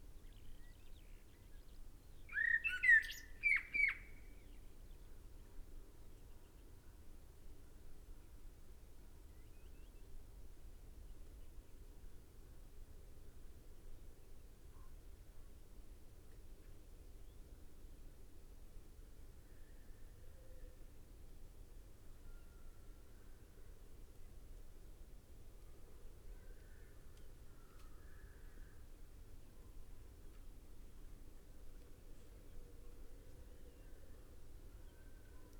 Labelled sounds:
Common Blackbird (Turdus merula)
- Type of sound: song